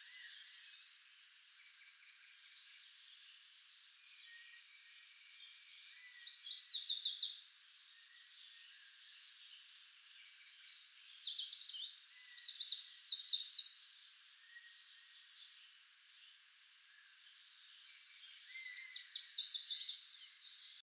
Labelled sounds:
American Yellow Warbler (Setophaga aestiva)
- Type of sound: song